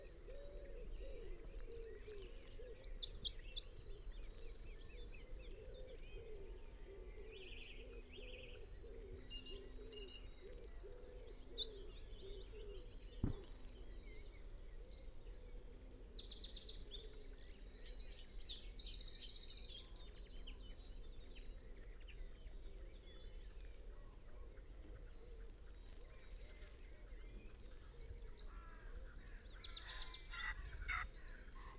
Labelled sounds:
Willow Warbler (Phylloscopus trochilus)
- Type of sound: song
- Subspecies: trochilus
- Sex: male
- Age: adult
- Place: Ryedale District, (near West Lutton), North Yorkshire, England, United Kingdom
- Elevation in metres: 100
- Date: 2020-04-12 07:22